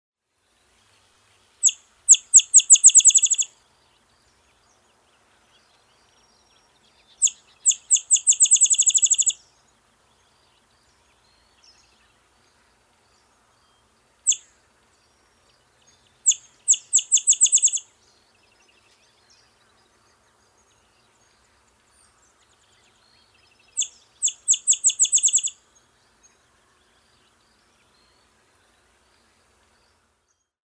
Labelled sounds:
Rufous-winged Sparrow (Peucaea carpalis)
- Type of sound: song
- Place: Montosa Canyon, Santa Cruz County, Arizona, United States
- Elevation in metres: 1400
- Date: 2012-08-08 06:43